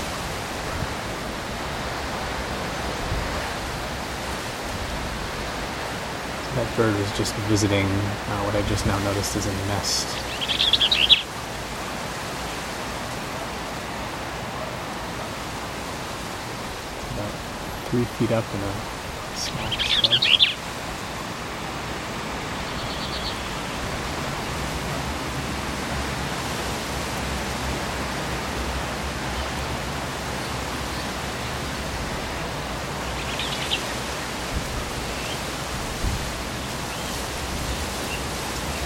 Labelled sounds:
Bell's Vireo (Vireo bellii)
- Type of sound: song